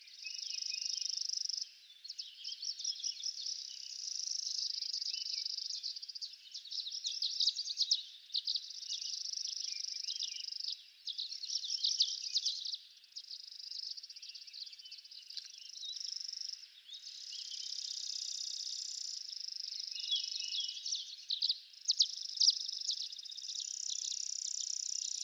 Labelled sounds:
Chipping Sparrow (Spizella passerina)
- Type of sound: song